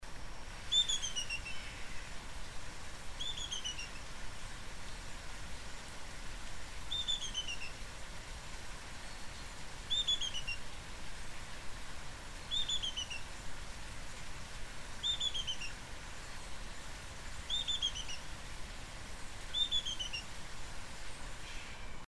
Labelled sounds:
Scaled Antbird (Drymophila squamata)
- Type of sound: Song
- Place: Praia do Felix, Ubatuba, Sao Paulo, Brazil
- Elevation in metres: 2
- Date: 2004-02-16 06:37